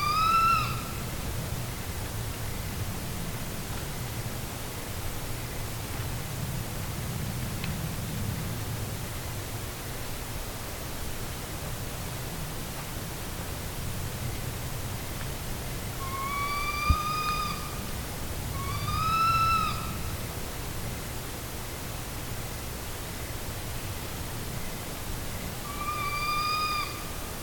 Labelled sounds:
Northern Saw-whet Owl (Aegolius acadicus)
- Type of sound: alarm call